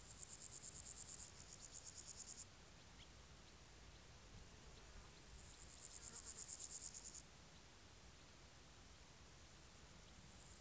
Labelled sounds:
Meadow Grasshopper (Pseudochorthippus parallelus)